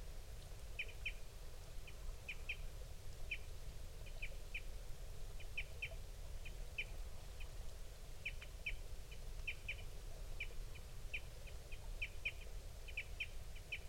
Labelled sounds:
Red Crossbill (Loxia curvirostra)